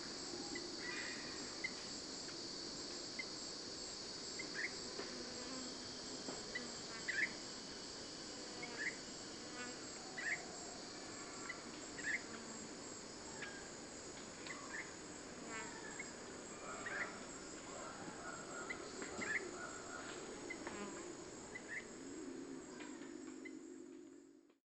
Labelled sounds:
Northern Golden Bulbul (Hypsipetes longirostris)
- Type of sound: call